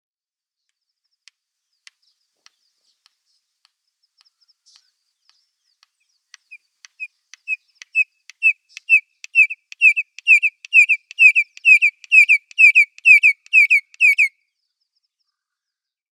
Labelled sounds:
Red-crested Korhaan (Lophotis ruficrista)
- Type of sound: song
- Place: Kruger Park, Ehlanzeni District Municipality, Mpumalanga, South Africa
- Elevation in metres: 320
- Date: 2022-12-20 06:01